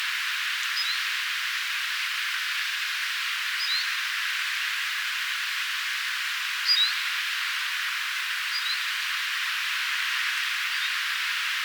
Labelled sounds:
Eurasian Siskin (Spinus spinus)
- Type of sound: call
- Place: Baikal Ringing Station, Tankhoy, Irkutsk, Russian Federation
- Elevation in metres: 440
- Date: 2018-06-06 09:11